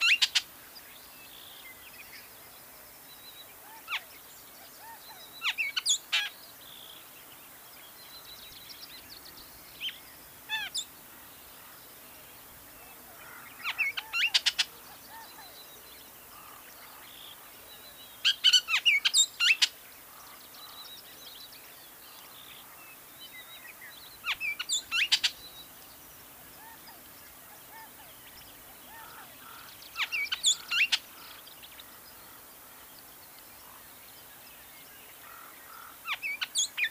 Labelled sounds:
Bullock's Oriole (Icterus bullockii)